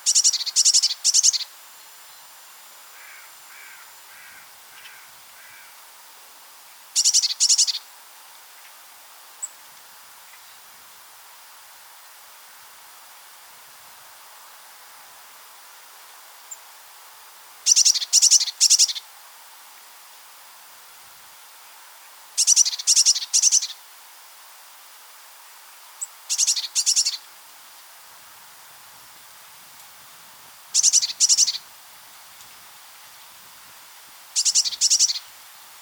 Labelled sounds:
Eurasian Blue Tit (Cyanistes caeruleus)
- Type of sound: call